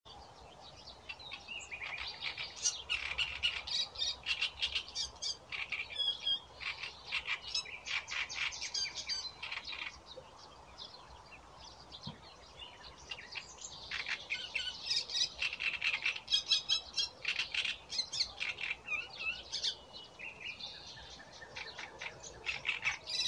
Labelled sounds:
Great Reed Warbler (Acrocephalus arundinaceus)
- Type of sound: song
- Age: adult
- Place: Kupina, Općina Oprisavci, Brodsko-posavska županija, Croatia
- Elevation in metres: 80
- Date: 2021-05-06 08:00
- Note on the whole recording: unusual individual singing from a dry bush behind my house; probably only migrating